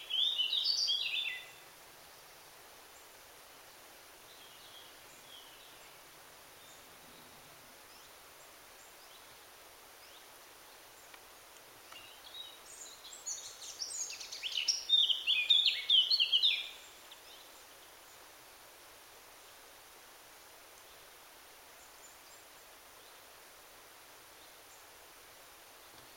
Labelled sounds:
Eurasian Blackcap (Sylvia atricapilla)
- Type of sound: song